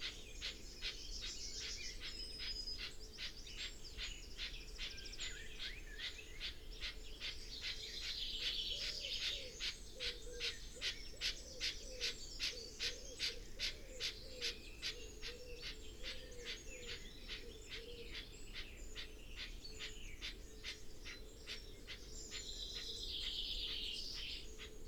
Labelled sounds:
Red-legged Partridge (Alectoris rufa)
- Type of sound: call